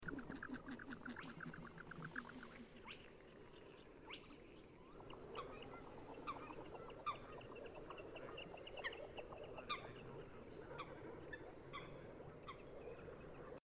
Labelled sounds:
Jack Snipe (Lymnocryptes minimus)
- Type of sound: song
- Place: Ryholm, Västergötland, Sweden
- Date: 2006-04-25
- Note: Original sound level